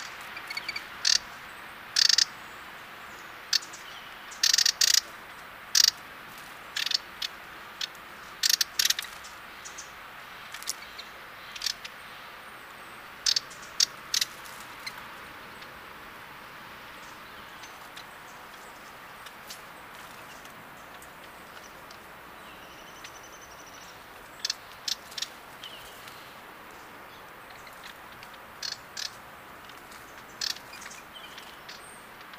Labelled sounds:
Wrentit (Chamaea fasciata)
- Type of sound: call